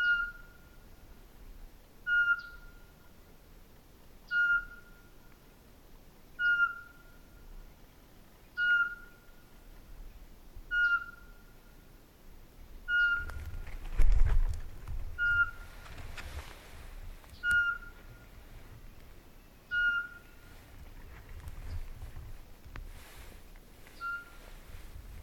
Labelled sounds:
Eurasian Pygmy Owl (Glaucidium passerinum)